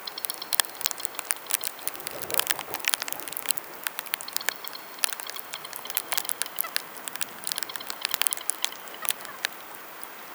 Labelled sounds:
Common Moorhen (Gallinula chloropus)
- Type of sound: call, short calls
- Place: Gif-sur-Yvette, Essonne, Île-de-France, France
- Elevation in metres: 70
- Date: 2020-03-01 19:30